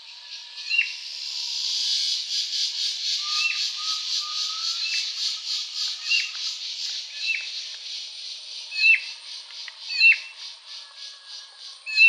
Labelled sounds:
Hauxwell's Thrush (Turdus hauxwelli)
- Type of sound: song